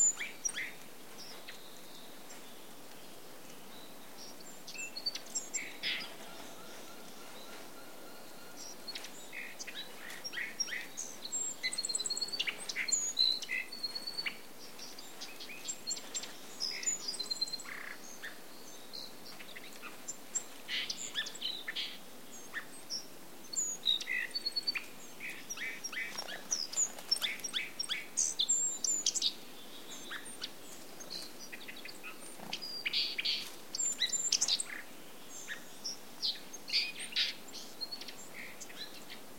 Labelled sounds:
Song Sparrow (Melospiza melodia)
- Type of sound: song